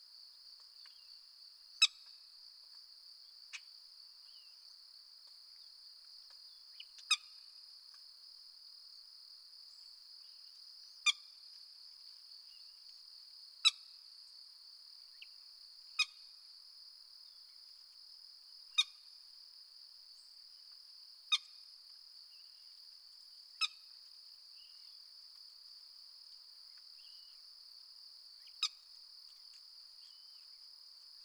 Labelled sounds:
Common Gallinule (Gallinula galeata)
- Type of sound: call